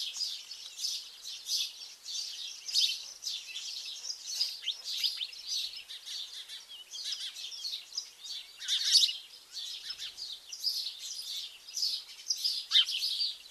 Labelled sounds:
House Sparrow (Passer domesticus)